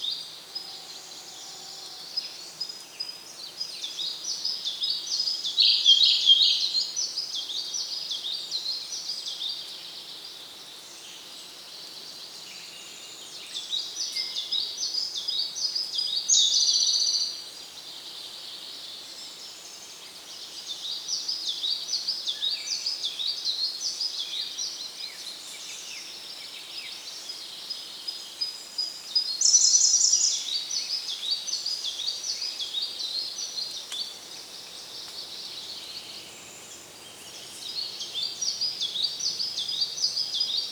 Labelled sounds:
Common Chiffchaff (Phylloscopus collybita)
- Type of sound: song